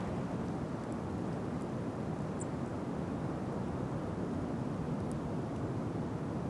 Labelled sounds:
Song Thrush (Turdus philomelos)
- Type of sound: nocturnal flight call
- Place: Derrynafinnia, County Cork, Ireland
- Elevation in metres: 0
- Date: 2022-10-17 04:30